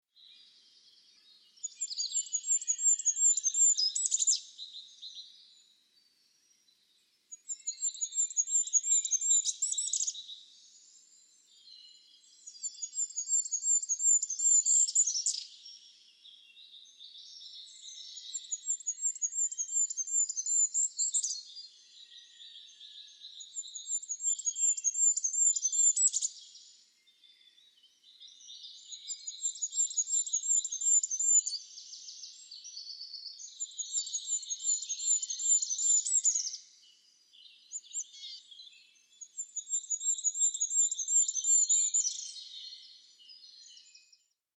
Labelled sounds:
Goldcrest (Regulus regulus)
- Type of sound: song
- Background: Winterkoning)
- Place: Makegembos, Munte, Oost-Vlaanderen, Belgium
- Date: 2007-04-09 10:30